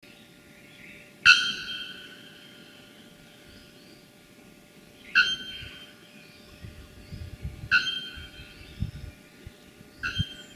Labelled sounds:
Bare-throated Bellbird (Procnias nudicollis)
- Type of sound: call
- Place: Intervales State Park, Sao Paolo, Brazil
- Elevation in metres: 850
- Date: 2015-10-04 14:30
- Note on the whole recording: Singing from the top of a tall tree